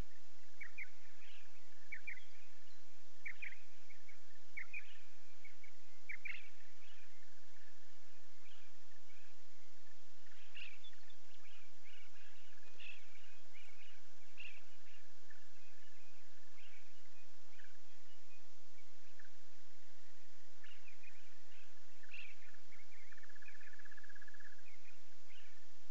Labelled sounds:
Princess Parrot (Polytelis alexandrae)